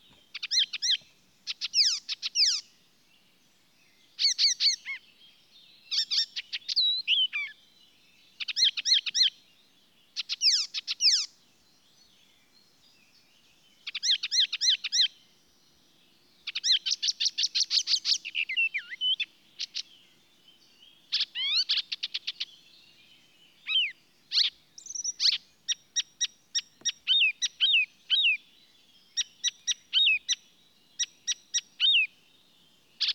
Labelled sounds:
Icterine Warbler (Hippolais icterina)
- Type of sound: song
- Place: Hovran, Hedemora, Sweden
- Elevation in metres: 90
- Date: 2014-06-14 03:35